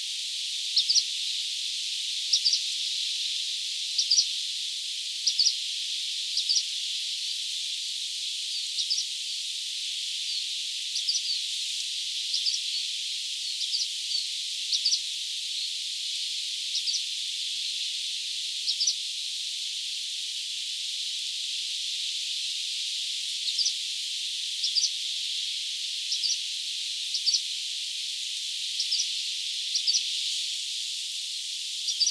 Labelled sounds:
Hume's Leaf Warbler (Phylloscopus humei)
- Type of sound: call